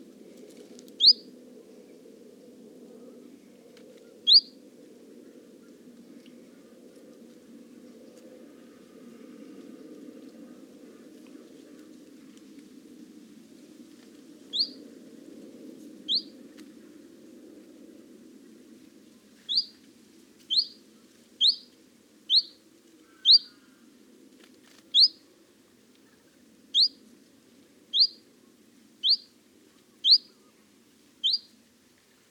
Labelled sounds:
Common Chiffchaff (Phylloscopus collybita)
- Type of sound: call